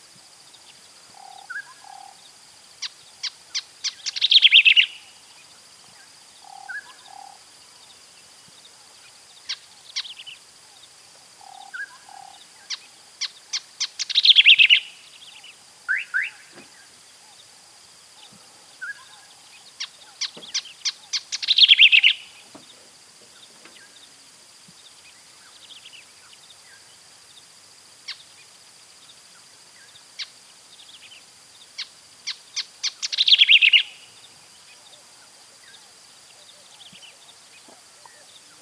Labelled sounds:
Boran Cisticola (Cisticola bodessa)
- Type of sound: song